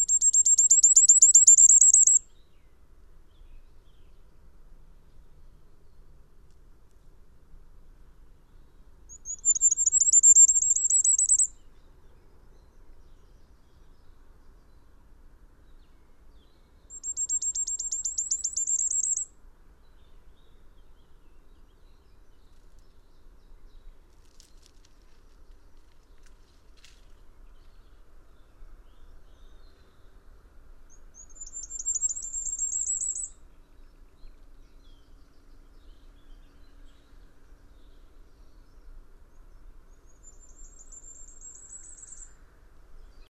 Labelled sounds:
Common Firecrest (Regulus ignicapilla)
- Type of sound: song